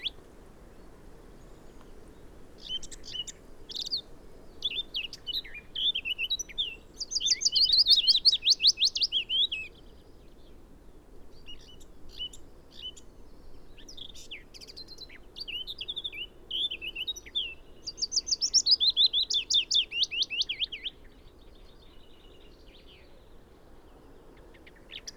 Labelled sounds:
Willow Warbler (Phylloscopus trochilus)
- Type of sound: song
- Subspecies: trochilus
- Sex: male
- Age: adult
- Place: Ryedale District (near West Lutton), North Yorkshire, England, United Kingdom
- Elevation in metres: 90
- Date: 2022-05-12 07:14
- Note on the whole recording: Willow warbler song ... not edited ... back ground noise